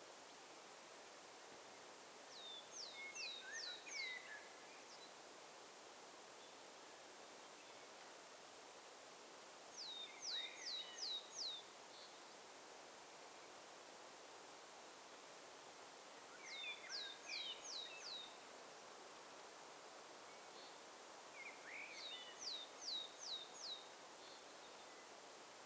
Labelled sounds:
Willow Tit (Poecile montanus)
- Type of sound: song